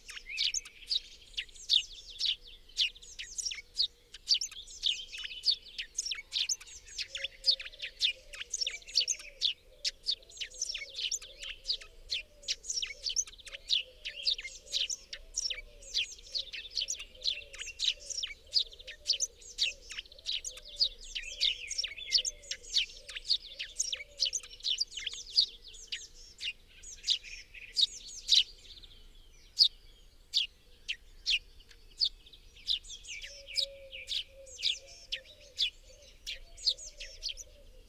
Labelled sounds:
Eurasian Blue Tit (Cyanistes caeruleus)
- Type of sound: song